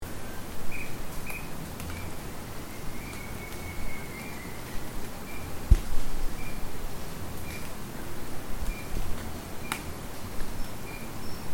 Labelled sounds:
Cocoa Woodcreeper (Xiphorhynchus susurrans)
- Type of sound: song
- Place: Liborina, Antioquia, Colombia
- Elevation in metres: 460
- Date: 2017-07-21 17:00
- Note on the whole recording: Same male as XC433502 bu three minutes later from the same spot